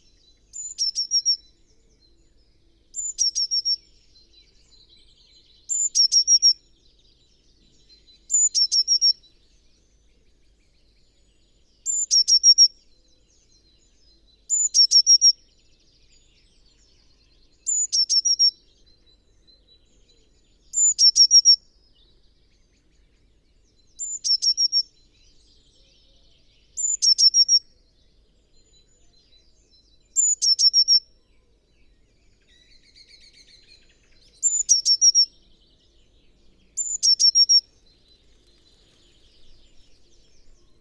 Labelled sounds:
Eurasian Blue Tit (Cyanistes caeruleus)
- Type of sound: call